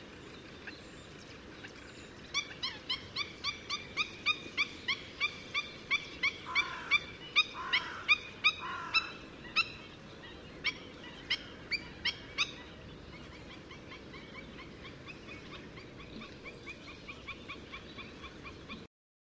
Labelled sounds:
Black-winged Stilt (Himantopus himantopus)
- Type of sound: call